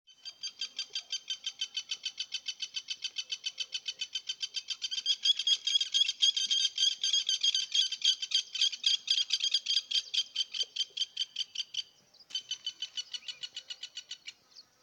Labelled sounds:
Nubian Woodpecker (Campethera nubica)
- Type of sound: song
- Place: oljoro arusha, Tanzania
- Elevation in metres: 1200
- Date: 2020-02-14
- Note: recorded by gabriel thomas